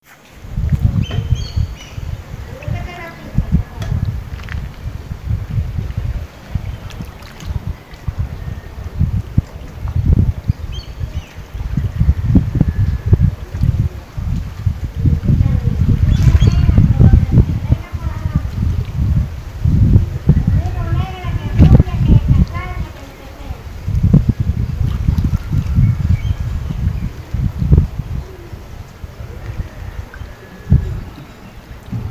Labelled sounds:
Cuban Black Hawk (Buteogallus gundlachii)
- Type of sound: call
- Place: Playa Larga, Cienaga de Zapata, Matanzas, Cuba
- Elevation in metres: 10
- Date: 2018-10-22 13:39
- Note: Heard and seen over harbour